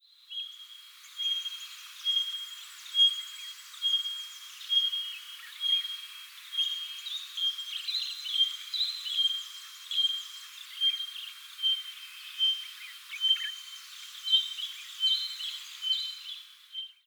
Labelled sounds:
Pririt Batis (Batis pririt)
- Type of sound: call
- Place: Camdeboo National Park (near Graaff-Reinet), Western District, Eastern Cape, South Africa
- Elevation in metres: 750
- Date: 2019-09-25 06:30
- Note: Bird making long call. Next to Sunday's river. Noise reduced